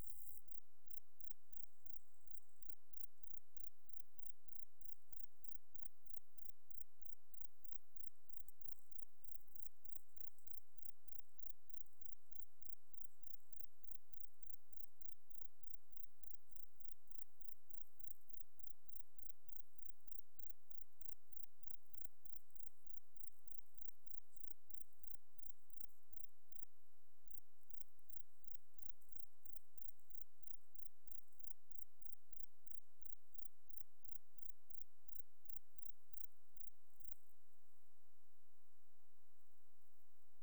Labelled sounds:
Iberian Field Grasshopper (Chorthippus jacobsi)
- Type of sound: calling song